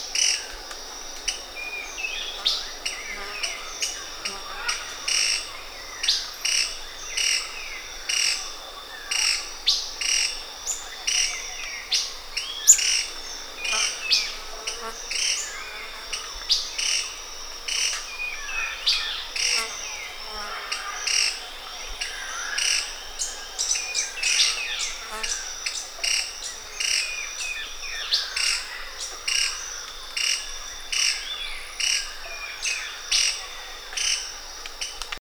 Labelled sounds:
Snethlage's Tody-Tyrant (Hemitriccus minor)
- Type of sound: canto